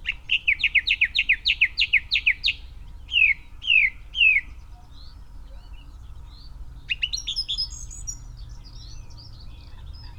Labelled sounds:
Song Thrush (Turdus philomelos)
- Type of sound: song